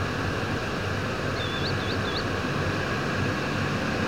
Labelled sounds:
Green Sandpiper (Tringa ochropus)
- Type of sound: nocturnal flight call
- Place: IJsselstein, IJsselstein, Utrecht, Netherlands
- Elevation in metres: 0
- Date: 2021-08-27 03:26